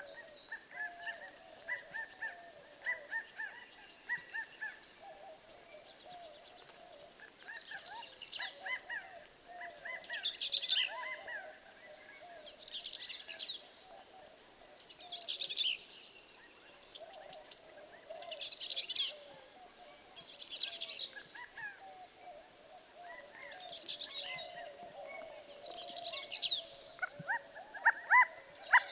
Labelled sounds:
California Quail (Callipepla californica)